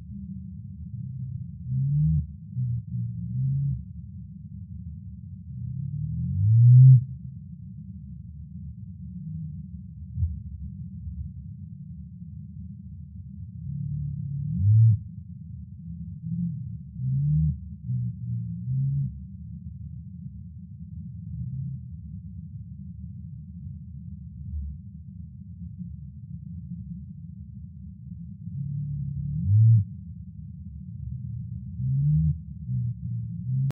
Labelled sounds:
Great Curassow (Crax rubra)
- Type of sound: song